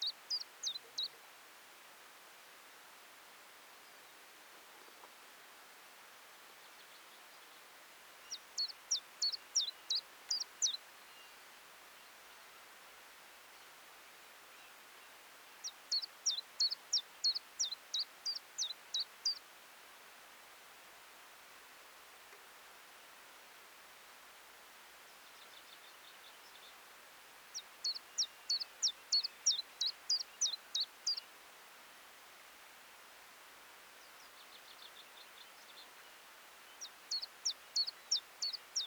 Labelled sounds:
Common Chiffchaff (Phylloscopus collybita)
- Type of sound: song